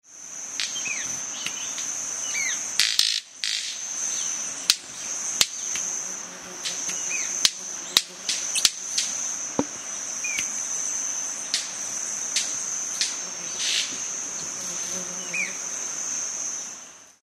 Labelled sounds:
Golden-collared Manakin (Manacus vitellinus)
- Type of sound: song
- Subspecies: viridiventris
- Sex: male
- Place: Sendero Ecológico Guásimo, La Virginia, Risaralda, Colombia
- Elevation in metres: 1000
- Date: 2018-07-18 07:30
- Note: Same bird as XC433168